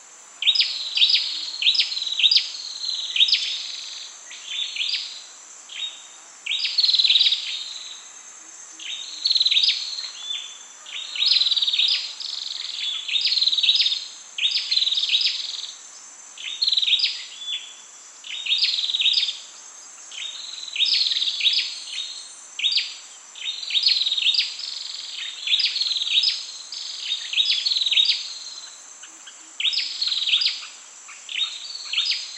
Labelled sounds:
Ashy Tailorbird (Orthotomus ruficeps)